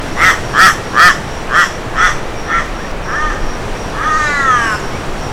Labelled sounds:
Torresian Crow (Corvus orru)
- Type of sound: call
- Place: Butchart Island, Engineer Group, Milne Bay Province, Papua New Guinea
- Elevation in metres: 15
- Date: 2009-10-09
- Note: The last two notes may have come from a different bird, slightly farther away